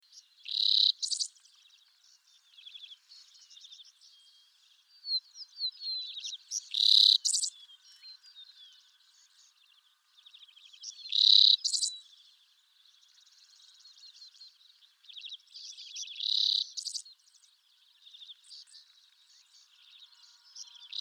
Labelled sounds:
Dickcissel (Spiza americana)
- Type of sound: song
- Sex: male
- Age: adult
- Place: Tallgrass Prairie National Preserve, Chase County, Kansas, United States
- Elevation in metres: 380
- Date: 2023-05-24 07:03
- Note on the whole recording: different from any recorded before; singing from an isolated half-meter shrub; a less typical song of two trill types